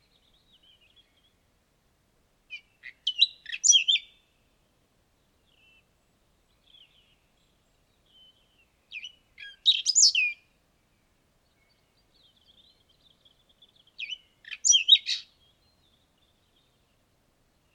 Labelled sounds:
Whinchat (Saxicola rubetra)
- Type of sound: song